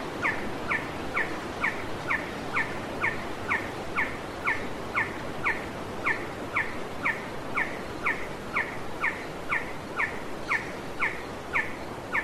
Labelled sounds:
Rufous-vented Tapaculo (Scytalopus femoralis)
- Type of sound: song